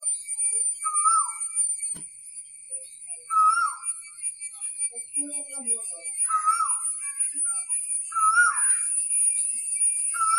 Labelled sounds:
Asian Koel (Eudynamys scolopaceus)
- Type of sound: call
- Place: Chelamattom part, Ernakulam, Kerala, India
- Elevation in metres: 20
- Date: 2015-08-10 07:30
- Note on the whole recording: from a mango tree40 ft away 30 ft high